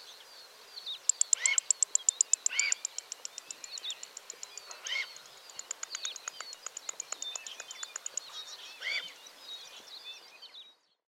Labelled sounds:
Wing-snapping Cisticola (Cisticola ayresii)